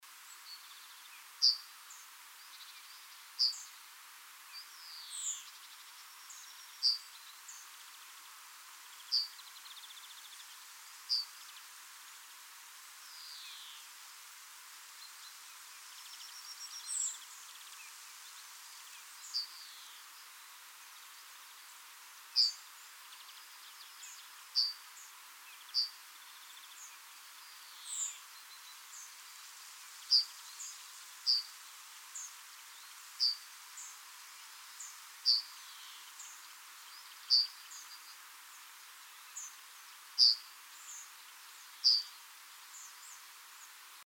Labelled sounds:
Yellowhammer (Emberiza citrinella)
- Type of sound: call
- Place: Meadow Nannhofen, Oberbayern, Bayern, Germany
- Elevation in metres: 550
- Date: 2017-08-01 08:30